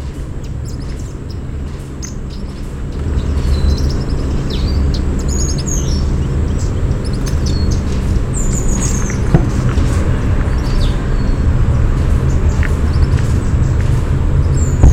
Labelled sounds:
Scaly-breasted Hummingbird (Phaeochroa cuvierii)
- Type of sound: song